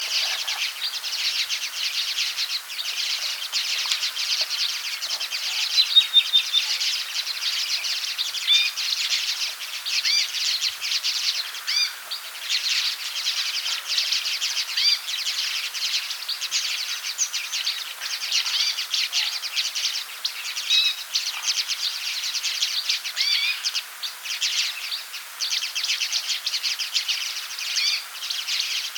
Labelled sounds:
Senegal Eremomela (Eremomela pusilla)
- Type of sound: call
- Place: Bouna, Savanes, Ivory Coast
- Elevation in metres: 200
- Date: 2018-01-24 17:00
- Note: a larger mixed-flock of birds moving through the edge of gallery forest, consisting mostly of this species. Calls heard in the recording probably exclusively of this species and grey-backed camaroptera plus an unknown 5-note call at 0:05 in the recording